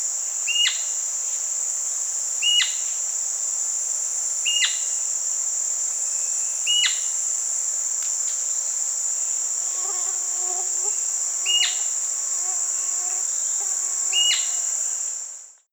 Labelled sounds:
Amazonian Royal Flycatcher (Onychorhynchus coronatus)
- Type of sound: call
- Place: Reserva Natural Palmarí, Rio Javarí, AM, Brazil
- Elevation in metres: 80
- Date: 2018-10-03 16:30